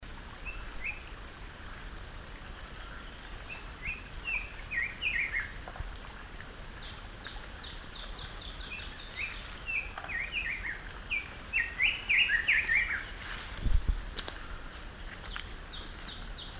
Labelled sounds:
Crimson-collared Grosbeak (Rhodothraupis celaeno)
- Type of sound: call, song
- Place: Nacimiento area of Rio Sabinas, Tamaulipas, Mexico
- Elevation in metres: 200
- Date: 1989-08-10
- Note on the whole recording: Song after playback, becoming more elaborate, then piercing and quiet calls